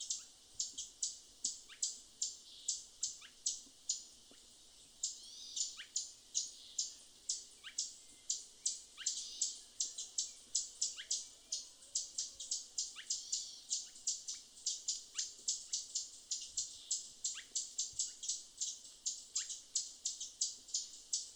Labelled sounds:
Ovenbird (Seiurus aurocapilla)
- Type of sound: call